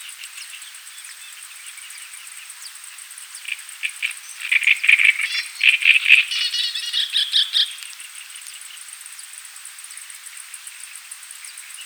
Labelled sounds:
Great Reed Warbler (Acrocephalus arundinaceus)
- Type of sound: song